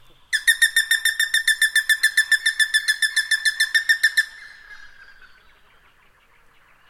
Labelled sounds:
Plumbeous Ibis (Theristicus caerulescens)
- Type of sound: song
- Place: Pouso Alegre, Mato Grosso, Brazil
- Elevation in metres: 120
- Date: 2017-07-21 07:00